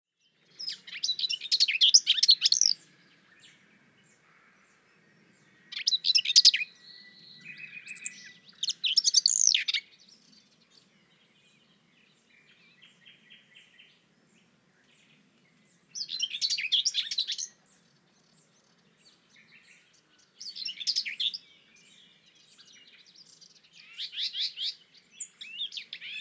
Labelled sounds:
Common Whitethroat (Curruca communis)
- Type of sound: song
- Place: Angliers, Charente-Maritime, Nouvelle-Aquitaine, France
- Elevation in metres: 0
- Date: 2024-04-29 10:00